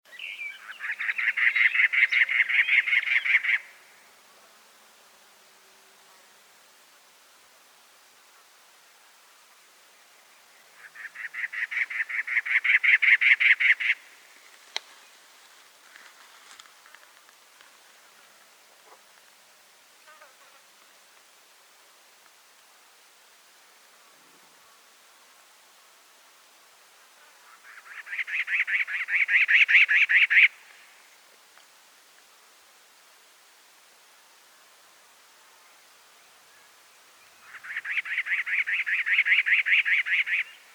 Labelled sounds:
Cactus Wren (Campylorhynchus brunneicapillus)
- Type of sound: call, song
- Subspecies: bryanti
- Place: Mesa la Pitahaya, Mexico
- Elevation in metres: 300
- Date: 2001-03-04 11:15
- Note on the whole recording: territory No 1 today, 3rd recording